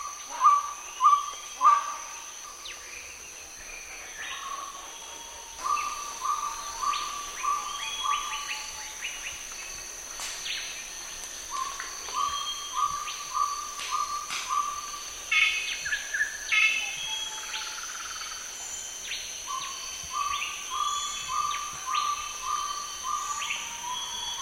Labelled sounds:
Chestnut-rumped Babbler (Stachyris maculata)